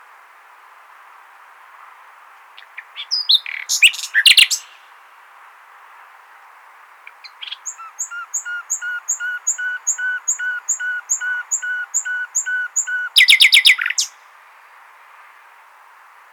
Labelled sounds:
Common Nightingale (Luscinia megarhynchos)
- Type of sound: song